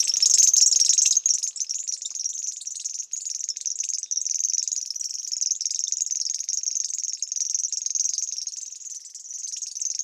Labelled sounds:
Common Grasshopper Warbler (Locustella naevia)
- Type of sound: song, subsong
- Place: Arrondissement de Montpellier (near Sète), Hérault, Occitanie, France
- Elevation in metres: 50
- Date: 2023-04-23 08:00